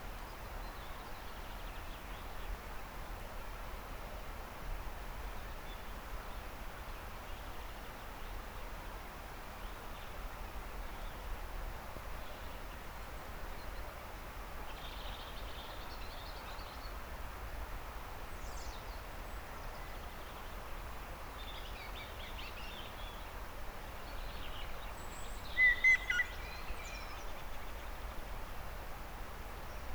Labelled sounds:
Grey-headed Woodpecker (Picus canus)
- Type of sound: song